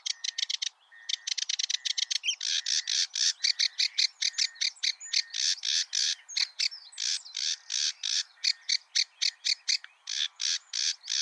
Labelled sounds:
Sedge Warbler (Acrocephalus schoenobaenus)
- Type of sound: song